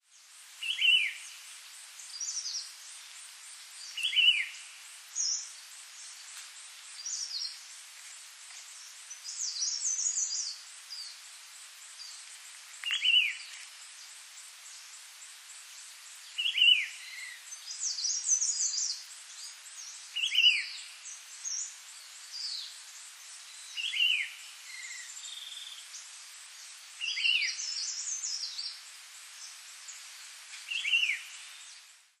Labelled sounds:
Striped Laughingthrush (Trochalopteron virgatum)
- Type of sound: song
- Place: Mount Victoria, Myanmar
- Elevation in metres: 2800
- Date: 2012-12-11 08:00